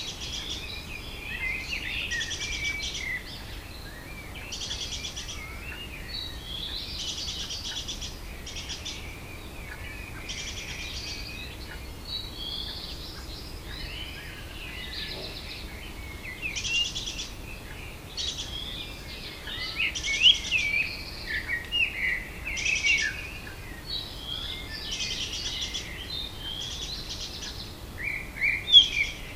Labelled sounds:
Common Blackbird (Turdus merula)
- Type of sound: song